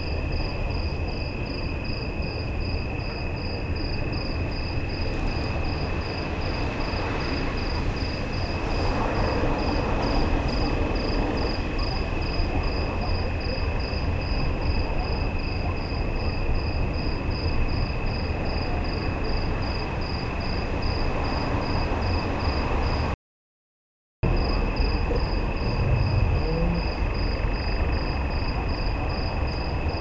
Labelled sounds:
European Nightjar (Caprimulgus europaeus)
- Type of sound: song